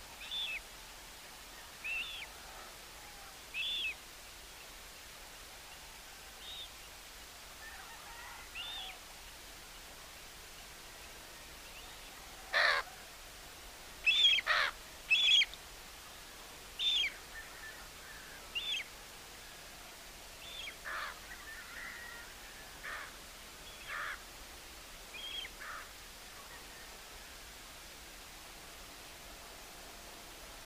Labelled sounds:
Slender-billed Gull (Chroicocephalus genei)